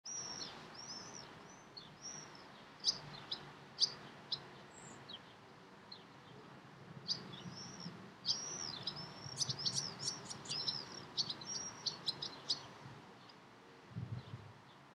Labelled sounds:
Common Swift (Apus apus)
- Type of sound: song
- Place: Minusio, Locarno, Ticino, Switzerland
- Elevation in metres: 240
- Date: 2017-07-03 09:30